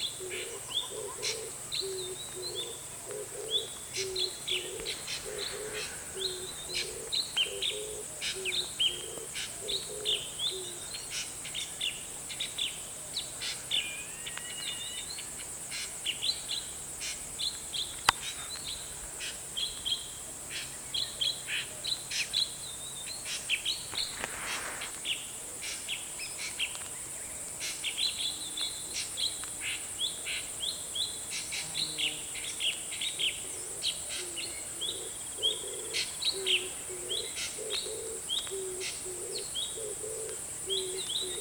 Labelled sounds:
Ashy Drongo (Dicrurus leucophaeus)